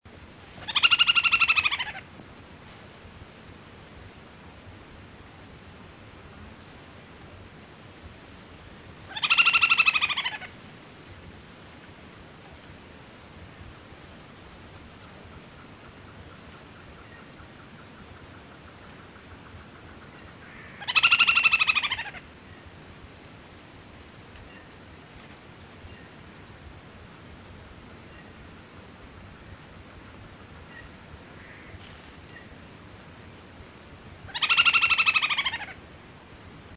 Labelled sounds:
Hook-billed Kite (Chondrohierax uncinatus)
- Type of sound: song
- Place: Crateús, state of Ceará, Brazil
- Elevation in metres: 500
- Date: 2003-04-20 08:20